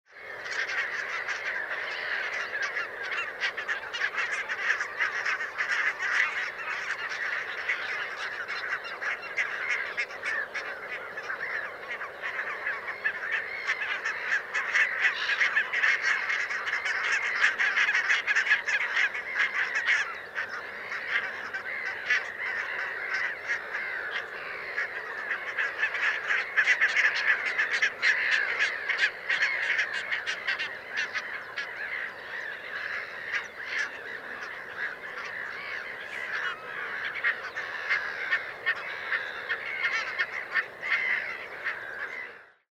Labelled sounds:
Barnacle Goose (Branta leucopsis)
- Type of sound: call
- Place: Beveren, Oost-Vlaanderen, Vlaanderen, Belgium
- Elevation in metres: 0
- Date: 2019-03-20 11:00
- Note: Calls in a large group